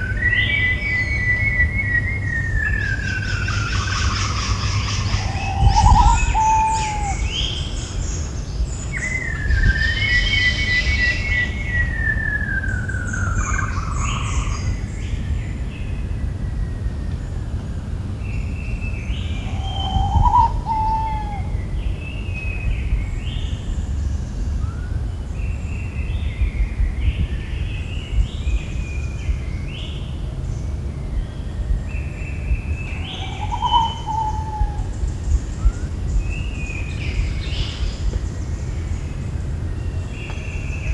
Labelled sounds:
Philippine Pitta (Erythropitta erythrogaster)
- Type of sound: song
- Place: Luzon; Laguna Province; Mt. Makiling Forest Reserve, Philippines
- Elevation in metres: 160
- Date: 1999-03-07 08:00
- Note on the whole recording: soft call with other birds in the background